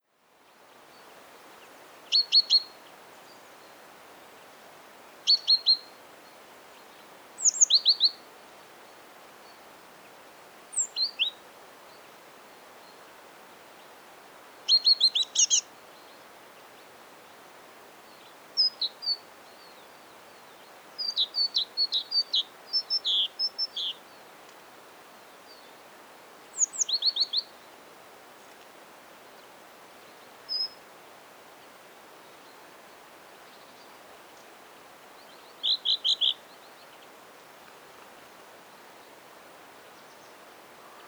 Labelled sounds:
Great Tit (Parus major)
- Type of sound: call, subsong
- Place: Sääre, Saaremaa Parish, Saare County, Estonia
- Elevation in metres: 0
- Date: 2021-10-13 09:30
- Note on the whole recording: Various calls from a migrating bird. HPF NR